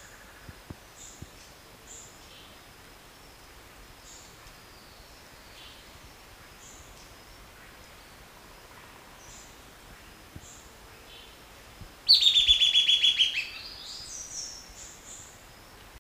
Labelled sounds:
Scaled Woodcreeper (Lepidocolaptes squamatus)
- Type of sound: call